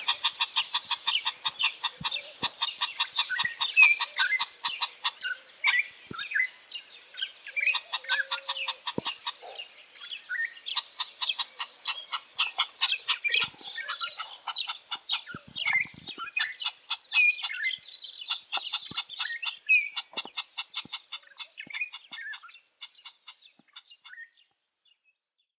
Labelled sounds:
Red-backed Shrike (Lanius collurio)
- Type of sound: alarm call
- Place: Klerksdorp, Southern DC, North West, South Africa
- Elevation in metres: 1400
- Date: 2019-02-24 06:00
- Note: Bird calling from tree as sun rose. In thick shrubs and thornveld